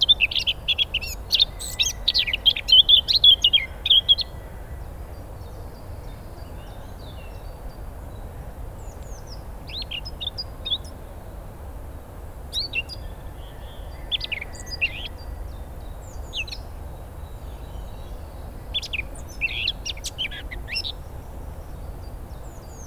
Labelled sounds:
Eurasian Blackcap (Sylvia atricapilla)
- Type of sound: song